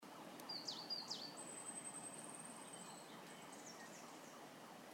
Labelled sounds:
Japanese Tit (Parus minor)
- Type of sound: song
- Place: Hachimantai, Iwate, Japan
- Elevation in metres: 420
- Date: 2014-06-30 10:30